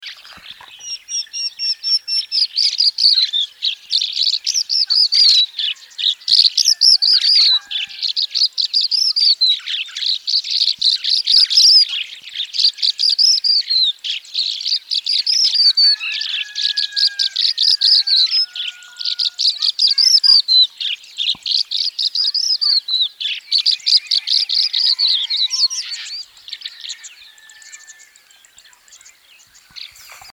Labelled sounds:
Archer's Lark (Heteromirafra archeri)
- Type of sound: song
- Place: Liben plains, Oromia, Ethiopia
- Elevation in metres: 1600
- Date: 2015-12-18